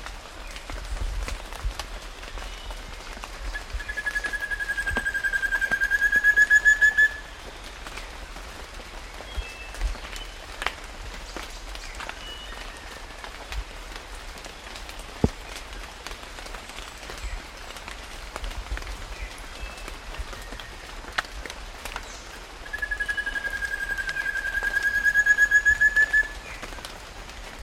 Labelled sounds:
Black-headed Antthrush (Formicarius nigricapillus)
- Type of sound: song